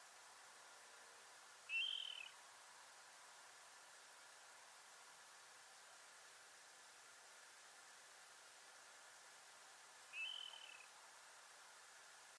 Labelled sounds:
Water Rail (Rallus aquaticus)
- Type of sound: nocturnal flight call
- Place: Joué-l'Abbé, Sarthe, Pays de la Loire, France
- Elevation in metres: 70
- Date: 2021-03-23 21:30